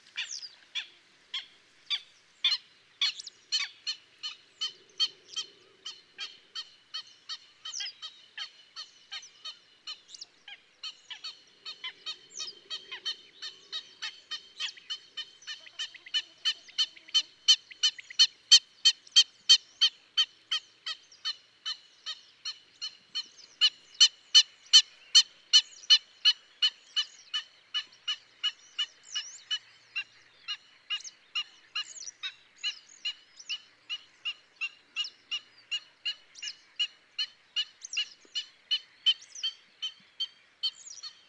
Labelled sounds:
Black-winged Stilt (Himantopus himantopus)
- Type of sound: call
- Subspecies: himantopus
- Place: Yekpyndy, Kazakhstan
- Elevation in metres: 352
- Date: 2011-05-25 14:13
- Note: 2 individuals at nestsite disturbed by Larus ridibiundus